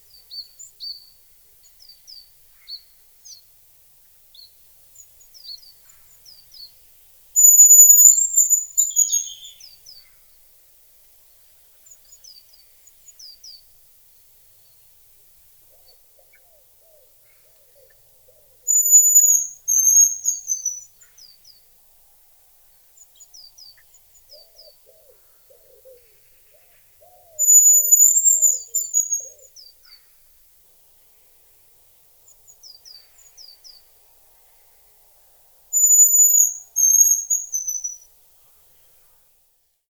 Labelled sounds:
Hazel Grouse (Tetrastes bonasia)